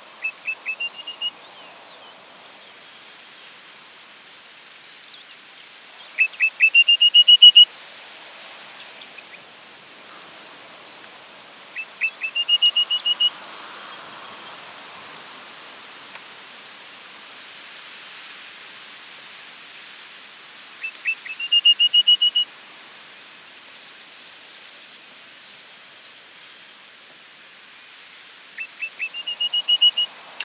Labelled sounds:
African Yellow Warbler (Iduna natalensis)
- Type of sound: song